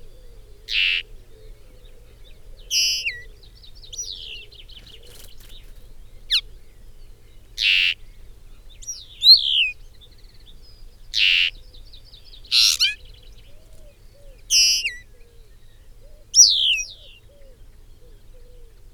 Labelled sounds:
Common Linnet (Linaria cannabina)
- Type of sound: song